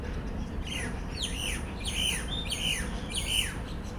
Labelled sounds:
Crested Myna (Acridotheres cristatellus)
- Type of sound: song
- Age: adult
- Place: Xiamen, Fujian, China
- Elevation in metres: 0
- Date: 2023-04-25 16:58